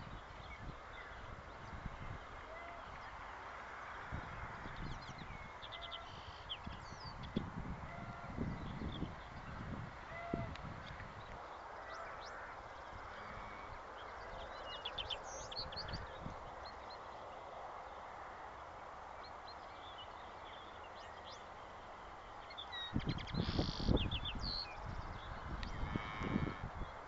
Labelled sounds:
Common Linnet (Linaria cannabina)
- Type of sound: song